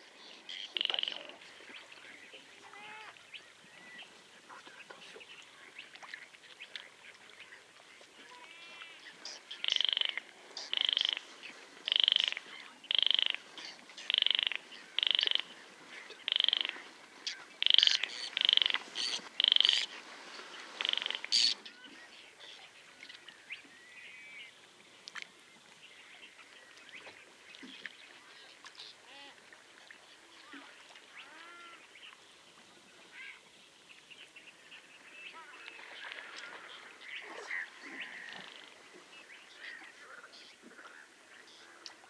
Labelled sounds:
Baillon's Crake (Zapornia pusilla)
- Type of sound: song